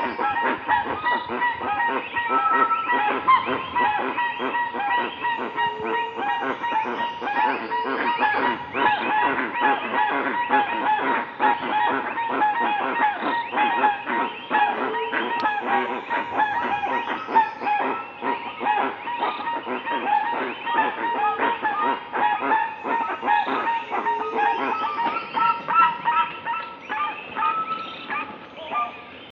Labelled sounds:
Crested Guan (Penelope purpurascens)